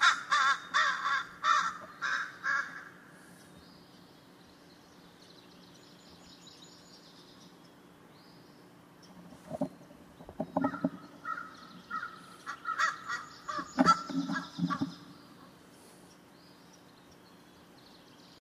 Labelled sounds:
American Crow (Corvus brachyrhynchos)
- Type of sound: call